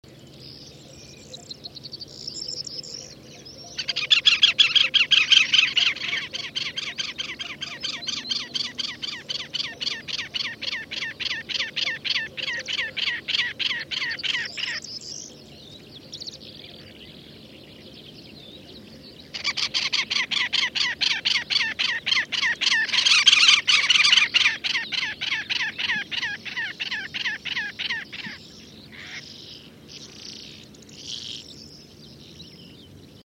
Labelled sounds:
Great Spotted Cuckoo (Clamator glandarius)
- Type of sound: flight call
- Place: Cáceres (nord), Cáceres, Spain
- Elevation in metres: 400
- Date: 2010-03-28 10:39
- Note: Voices of a pair chasing each other over a pasture. Followed maiting in complete silence